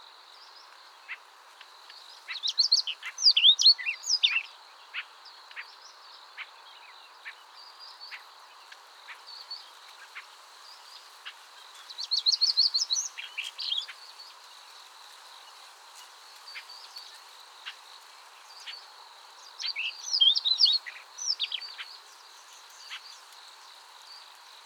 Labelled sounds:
Siberian Rubythroat (Calliope calliope)
- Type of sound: subsong